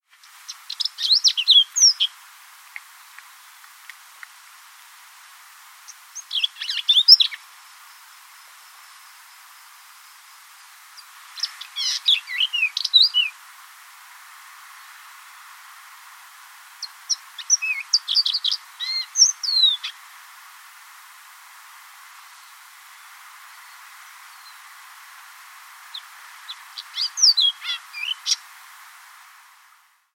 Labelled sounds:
Sabota Lark (Calendulauda sabota)
- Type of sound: song
- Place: Carlisle Bridge, Grahamstown, Western District, Eastern Cape, South Africa
- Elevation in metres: 460
- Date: 2016-12-05 10:40